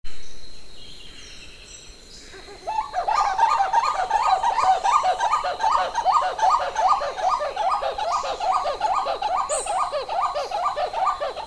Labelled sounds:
Spot-winged Wood Quail (Odontophorus capueira)
- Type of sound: duet, song
- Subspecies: plumbeicollis
- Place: RPPN Serra Bonita, Camacan-BA, Bahia, Brazil
- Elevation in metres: 800
- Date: 2020-08-02 08:00